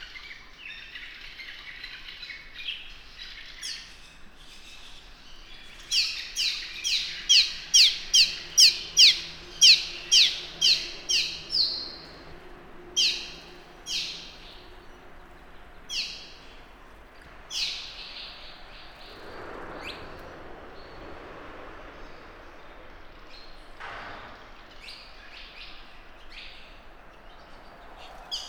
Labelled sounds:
Cave Swallow (Petrochelidon fulva)